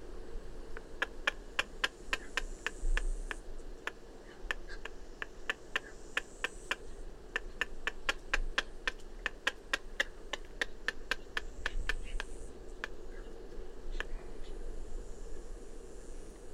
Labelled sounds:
Brown Booby (Sula leucogaster)